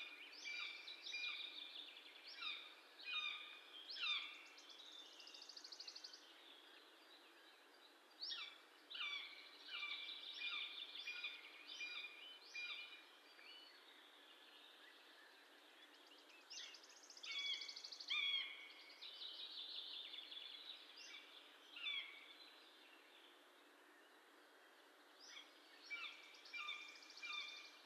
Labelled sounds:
Common Buzzard (Buteo buteo)
- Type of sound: call